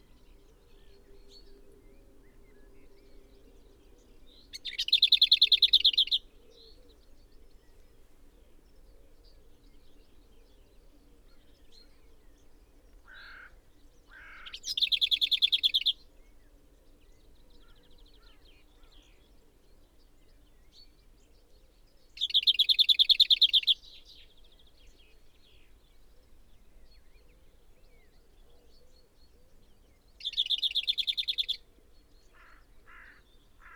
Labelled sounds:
Lesser Whitethroat (Curruca curruca)
- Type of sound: song